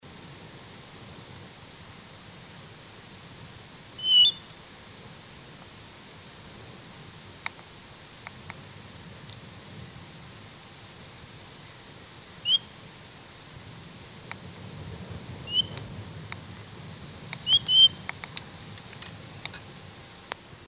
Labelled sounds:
Magellanic Oystercatcher (Haematopus leucopodus)
- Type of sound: call, song
- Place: Santa Cruz: Laguna de los Escarchados, Argentina
- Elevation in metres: 740
- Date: 1984-02-04